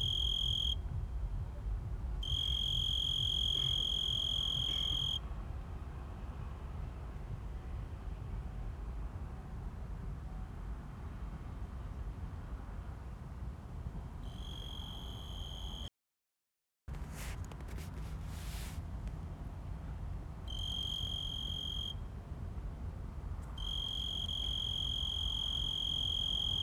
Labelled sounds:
Oecanthus dulcisonans
- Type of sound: calling song